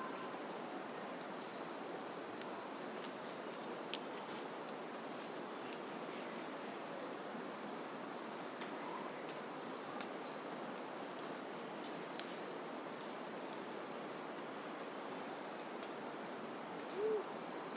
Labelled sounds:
Western Parotia (Parotia sefilata)
- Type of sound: call